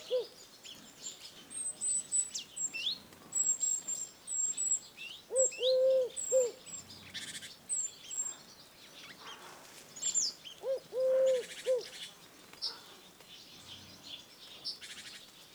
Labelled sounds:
Eurasian Collared Dove (Streptopelia decaocto)